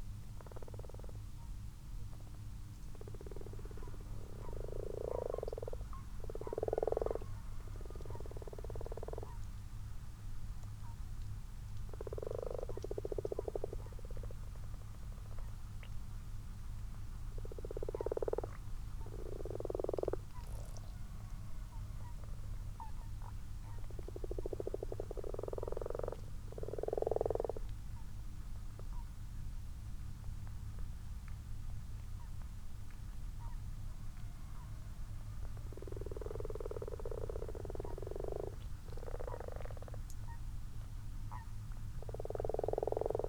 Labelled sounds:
Common Frog (Rana temporaria)
- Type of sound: advertisement call